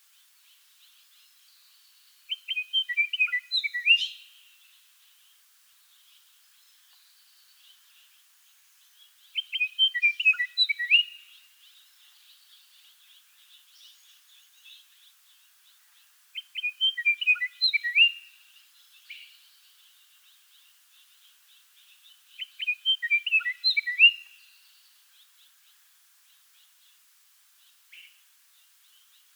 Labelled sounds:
Scott's Oriole (Icterus parisorum)
- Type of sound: song